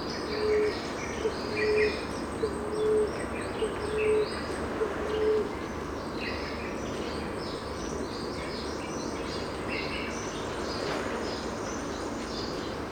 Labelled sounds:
Common Emerald Dove (Chalcophaps indica)
- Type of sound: song